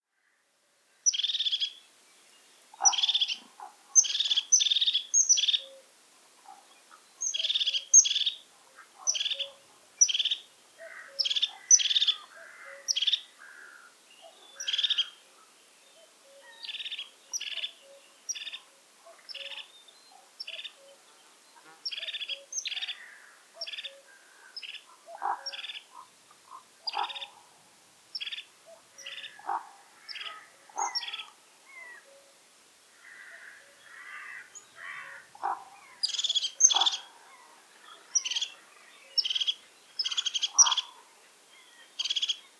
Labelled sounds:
European Crested Tit (Lophophanes cristatus)
- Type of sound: song
- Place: Sorbiers, Hautes-Alpes, Provence-Alpes-Côte d'Azur [Localisation communale], France
- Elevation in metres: 850
- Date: 2020-04-22 10:30